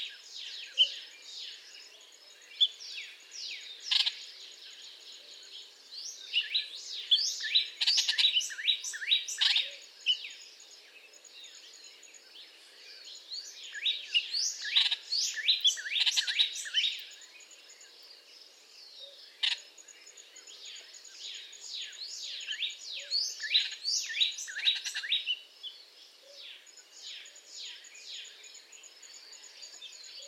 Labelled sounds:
Streak-backed Oriole (Icterus pustulatus)